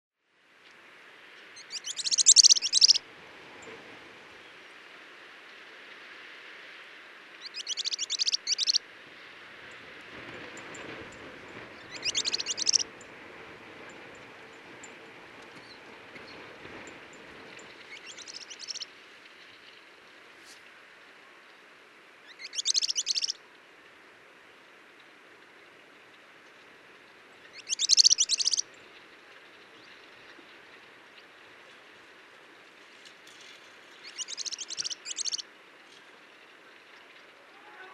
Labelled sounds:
Sharp-billed Canastero (Asthenes pyrrholeuca)
- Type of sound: call
- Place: Embalse El Yeso, Región Metropolitana, Chile
- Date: 2018-11-29 14:00